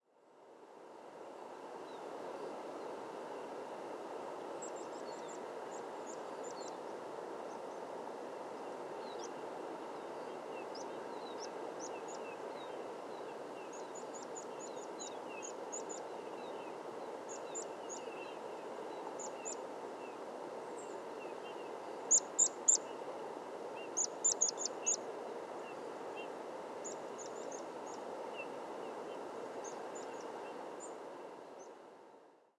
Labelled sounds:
Meadow Pipit (Anthus pratensis)
- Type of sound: call, flight call
- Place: Landsort, Nynäshamn Municipality, Stockholms län, Sweden
- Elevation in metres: 10
- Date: 2023-11-05 09:30
- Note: Calls from diurnal migrant